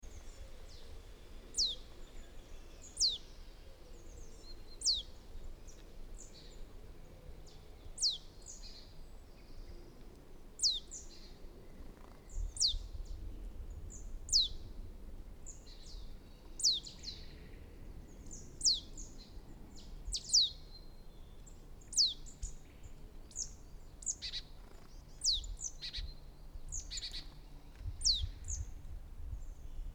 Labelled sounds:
Marsh Tit (Poecile palustris)
- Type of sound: call
- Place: Naturpark Stromberg-Heuchelberg, Baden-Württemberg, Germany
- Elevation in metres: 380
- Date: 2014-03-25
- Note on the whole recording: Late afternoon. Second bird joining in